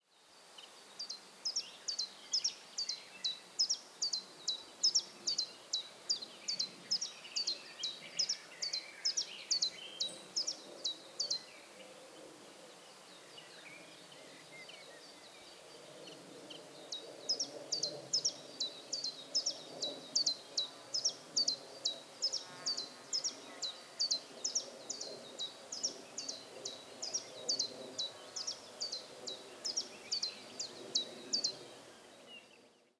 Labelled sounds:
Common Chiffchaff (Phylloscopus collybita)
- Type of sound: unusual song
- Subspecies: collybita
- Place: La Fage-Saint-Julien, Lozère, Languedoc-Roussillon Midi-Pyrénées, France
- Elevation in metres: 1200
- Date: 2016-06-05 13:05